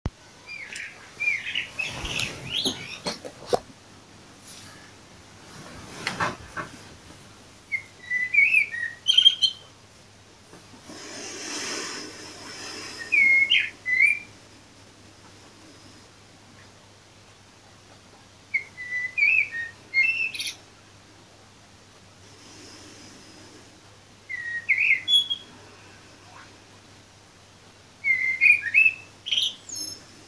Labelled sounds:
Common Blackbird (Turdus merula)
- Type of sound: song
- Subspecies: merula
- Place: Faulconbridge, Blue Mountains City Council, New South Wales, Australia
- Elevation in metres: 480
- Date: 2018-12-15 05:30